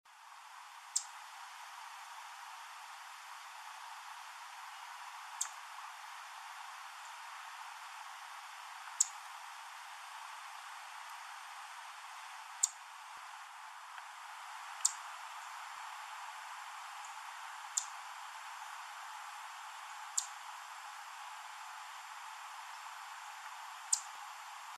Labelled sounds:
Townsend's Warbler (Setophaga townsendi)
- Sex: male
- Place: Thompson-Nicola N (near Brookmere), Thompson-Nicola, British Columbia, Canada
- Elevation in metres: 1200
- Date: 2017-07-12 15:30